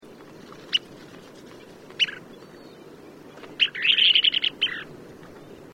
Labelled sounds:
Kentish Plover (Charadrius alexandrinus)
- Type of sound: call
- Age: adult
- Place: Deltebre, Tarragona, Catalunya, Spain
- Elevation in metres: 0
- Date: 2021-03-28 12:00
- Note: Interaction between three individuals